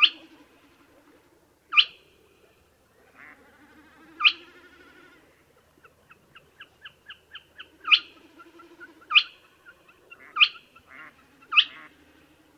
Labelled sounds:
Spotted Crake (Porzana porzana)
- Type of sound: song